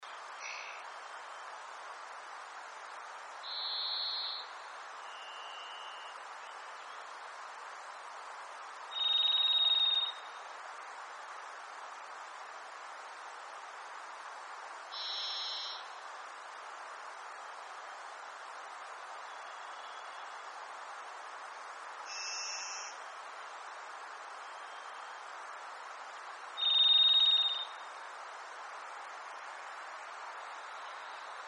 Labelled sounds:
Varied Thrush (Ixoreus naevius)
- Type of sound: song
- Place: Narvak Lake north, Gates of the Arctic National Preserve, AK, United States
- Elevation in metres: 180
- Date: 2014-06-24 01:36
- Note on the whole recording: Site was located about 60m from the western shoreline of Narvak lake. The area was steep, with an average slope of about 17°. Rocky outcroppings were apparent both above and below the microphone. Vegetation: birch/spruce forest with an understory of dwarf birch and ericaceous shrubs. Apparent seasonal drainage from the east and west of site location